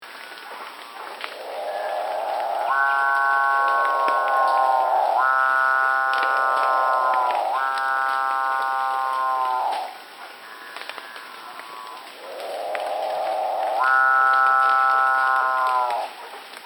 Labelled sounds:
Capuchinbird (Perissocephalus tricolor)
- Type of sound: lekking
- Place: 5km west of San Isidro, Bolivar, Venezuela
- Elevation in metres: 170
- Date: 2008-07-10 05:50
- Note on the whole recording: insect noise filtered out